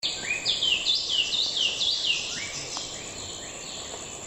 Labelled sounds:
Dohrn's Warbler (Sylvia dohrni)
- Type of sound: call
- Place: Headwaters of Ribeira Sao Tome, S. Príncipe, Philippe's Camp, Sao Tome
- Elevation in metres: 160
- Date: 2018-01-19 10:00
- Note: Nice musical call, quite vocal in the dense forest of Principe